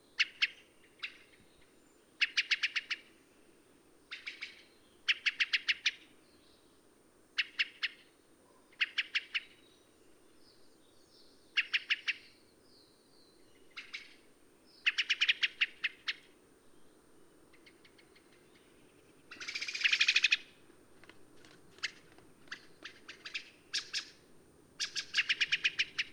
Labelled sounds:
Red-throated Thrush (Turdus ruficollis)
- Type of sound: call